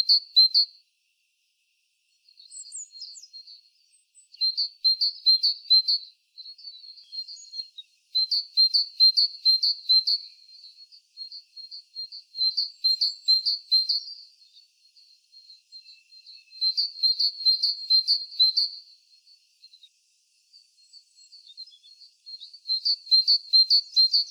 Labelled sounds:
Great Tit (Parus major)
- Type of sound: song